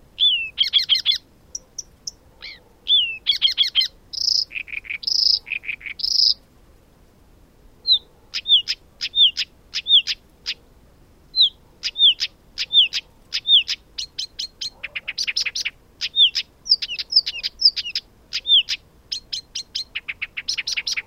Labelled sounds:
Blyth's Reed Warbler (Acrocephalus dumetorum)
- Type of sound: song